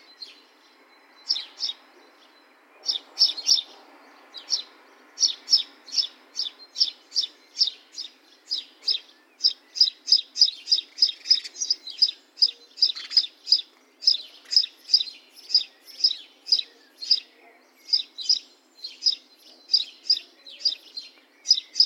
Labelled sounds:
House Sparrow (Passer domesticus)